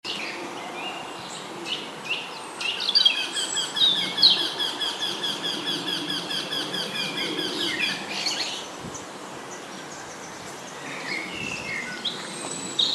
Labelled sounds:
Eurasian Wryneck (Jynx torquilla)
- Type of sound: song
- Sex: male
- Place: Pedras Salgadas, Vila Pouca de Aguiar, Vila Real, Portugal
- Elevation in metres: 500
- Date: 2016-05-14 11:00